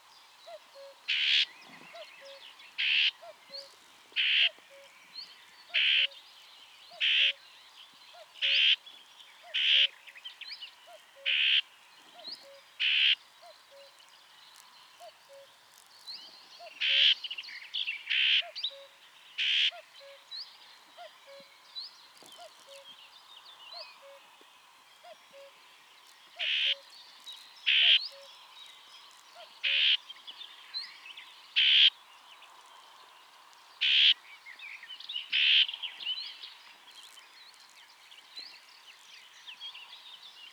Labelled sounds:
Common Whitethroat (Curruca communis)